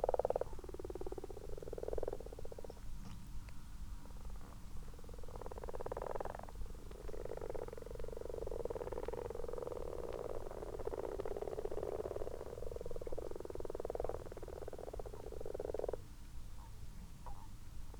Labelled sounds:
Common Frog (Rana temporaria)
- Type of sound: advertisement call